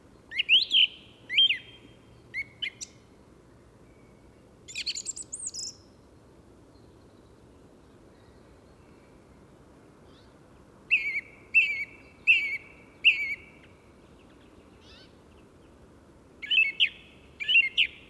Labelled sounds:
Song Thrush (Turdus philomelos)
- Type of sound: song